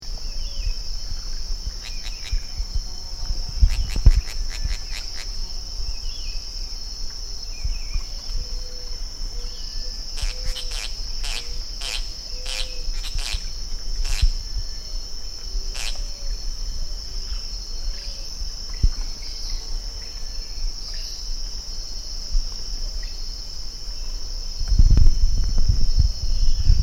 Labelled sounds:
Masked Tityra (Tityra semifasciata)
- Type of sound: song
- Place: Estação de Pesquisa do Canguçu - Pium - Tocantins State, Brazil
- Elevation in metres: 180
- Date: 2009-11-06 12:30